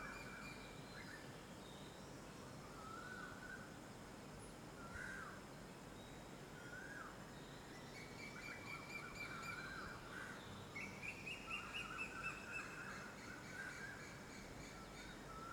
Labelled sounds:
Asian Koel (Eudynamys scolopaceus)
- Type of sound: call